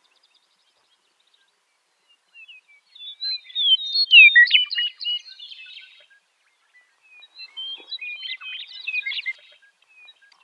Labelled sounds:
Vesper Sparrow (Pooecetes gramineus)
- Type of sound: song